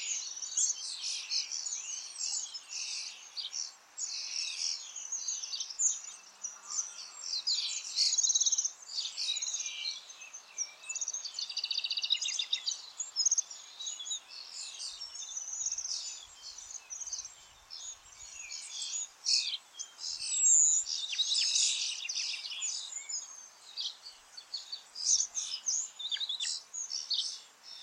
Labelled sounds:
Spotless Starling (Sturnus unicolor)